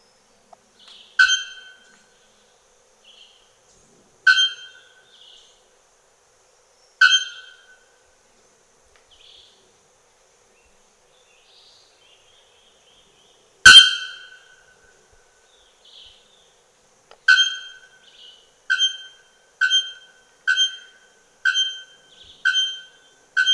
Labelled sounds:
Bare-throated Bellbird (Procnias nudicollis)
- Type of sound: song